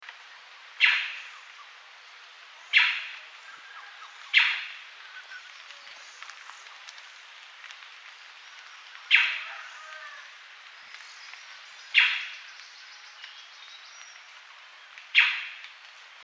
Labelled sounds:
Crested Coua (Coua cristata)
- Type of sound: call
- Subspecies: dumonti
- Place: Ampijoroa Station, Ankarafonsika NP, Mahajanga Prov., Madagascar
- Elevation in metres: 120
- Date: 2010-11-21 7:09